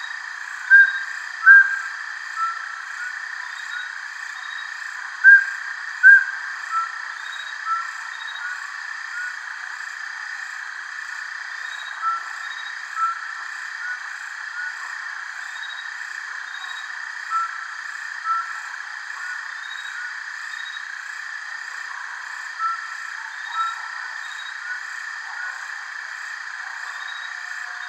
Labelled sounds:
Mountain Scops Owl (Otus spilocephalus)
- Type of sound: song